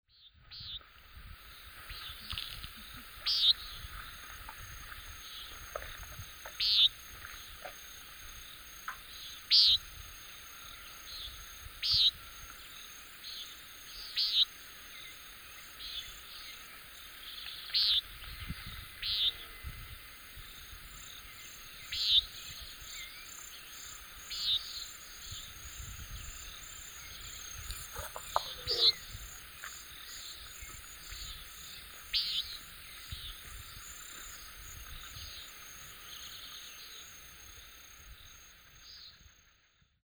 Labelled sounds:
Common Nighthawk (Chordeiles minor)
- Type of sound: song
- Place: Altos de Salitre, Provincia de Puntarenas, Costa Rica
- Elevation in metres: 950
- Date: 2022-03-29 17:30
- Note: Filter added to rid of some environmental noise